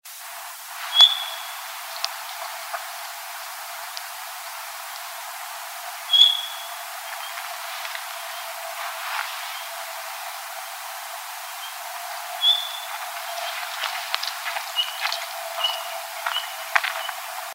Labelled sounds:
Yellow-tufted Honeyeater (Lichenostomus melanops)
- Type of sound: song
- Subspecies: melanops
- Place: Wollemi National Park, New South Wales, Australia
- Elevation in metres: 1000
- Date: 2007-07-30 11:00